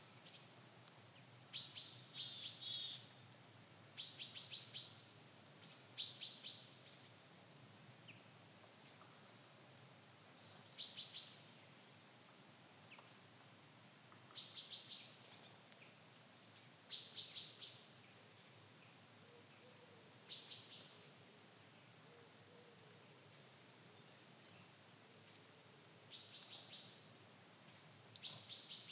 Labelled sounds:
Common Chaffinch (Fringilla coelebs)
- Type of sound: call